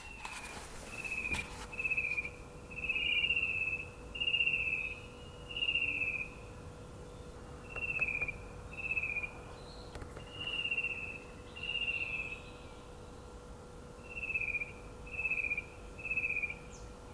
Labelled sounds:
Fan-tailed Cuckoo (Cacomantis flabelliformis)
- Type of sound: call
- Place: Kalimna, East Gippsland Shire, Victoria, Australia
- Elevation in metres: 150
- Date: 2016-09-11 09:30
- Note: Recording was edited to remove silent intervals, habitat coastal bushland hillside, bird perhaps several metres off ground